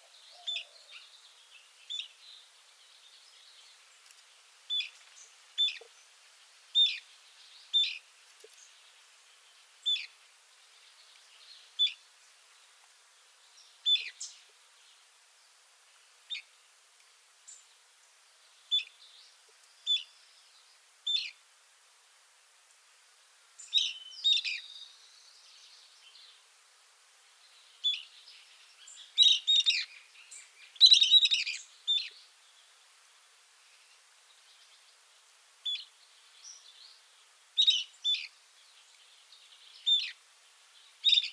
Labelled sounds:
Northern Beardless Tyrannulet (Camptostoma imberbe)
- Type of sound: call